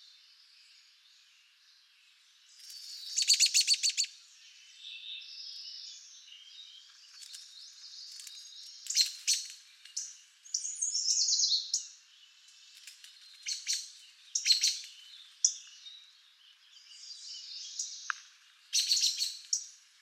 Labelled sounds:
American Robin (Turdus migratorius)
- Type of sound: call